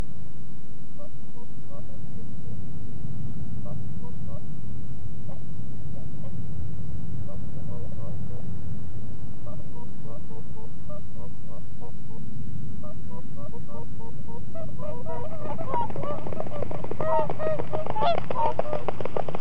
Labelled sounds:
Whooper Swan (Cygnus cygnus)
- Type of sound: nocturnal flight call
- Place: Carne, Wexford, County Wexford, Ireland
- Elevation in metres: 0
- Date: 2022-11-22 02:30